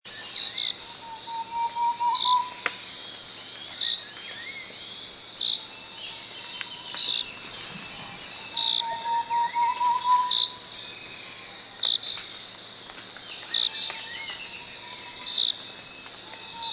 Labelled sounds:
Tapajos Antpitta (Myrmothera subcanescens)
- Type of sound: song
- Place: Novo Progresso, state of Pará, Brazil
- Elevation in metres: 100
- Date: 2008-08-28 07:45